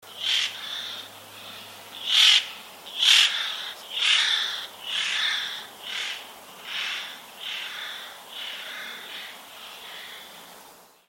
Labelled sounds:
Eurasian Jay (Garrulus glandarius)
- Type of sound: call
- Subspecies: rufitergum
- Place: Wanstead Park, Greater London, United Kingdom
- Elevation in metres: 15
- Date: 2009-04-10 09:00
- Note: 2 birds of a party of a least 8